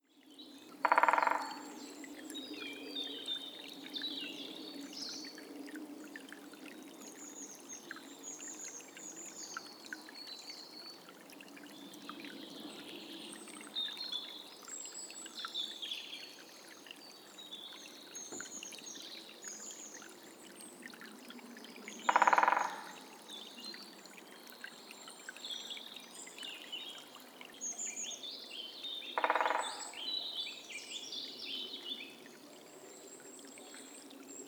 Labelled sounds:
Great Spotted Woodpecker (Dendrocopos major)
- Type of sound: drumming
- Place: Neuve-Église, Bas-Rhin, Alsace, France
- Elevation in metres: 360
- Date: 2015-04-05 10:50